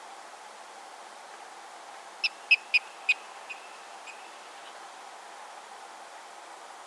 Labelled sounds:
Water Rail (Rallus aquaticus)
- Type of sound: nocturnal flight call
- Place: Groningen, Groningen, Groningen, Netherlands
- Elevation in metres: 0
- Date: 2020-03-18 04:30